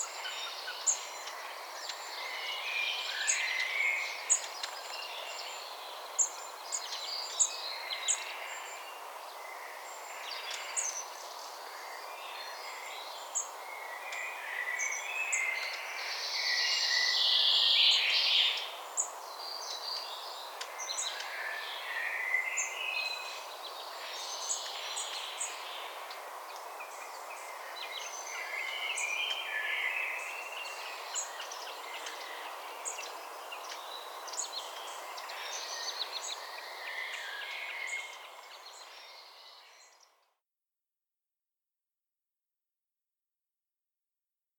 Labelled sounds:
Long-tailed Tit (Aegithalos caudatus)
- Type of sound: call